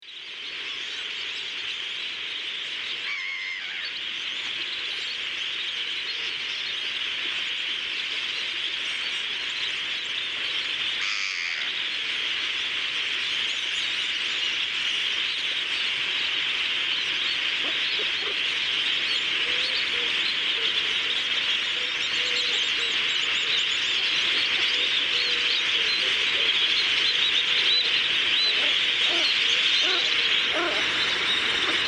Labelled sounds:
Dunlin (Calidris alpina)
- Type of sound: call
- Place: Plouezoc'h, Finistere, Brittany, France
- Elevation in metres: 30
- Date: 2013-12-25 07:00
- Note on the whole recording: flock of around 200 ind